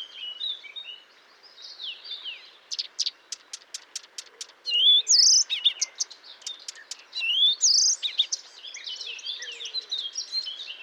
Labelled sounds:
Blyth's Reed Warbler (Acrocephalus dumetorum)
- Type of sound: song